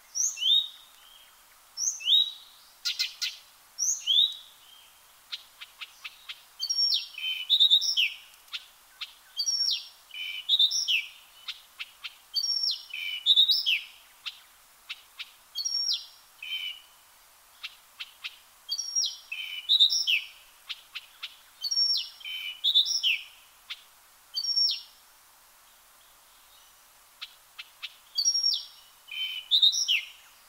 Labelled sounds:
Blyth's Reed Warbler (Acrocephalus dumetorum)